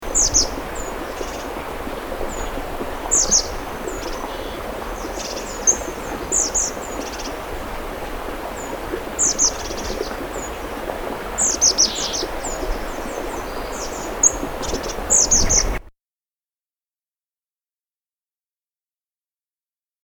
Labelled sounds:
Mexican Chickadee (Poecile sclateri)
- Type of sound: song
- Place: Mex, Edomex, Volcano de Toluca, North side, Mexico
- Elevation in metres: 2800
- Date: 2011-06-12
- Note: water noise in back ground